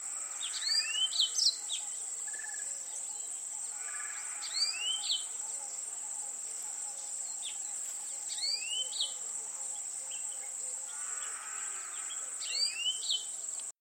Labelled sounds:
Yellow-fronted Canary (Crithagra mozambica)
- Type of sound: song
- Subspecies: caniceps
- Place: Éco Ferme de Lokoli, Sinématiali, Ivory Coast
- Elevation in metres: 300
- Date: 2019-12-21 17:30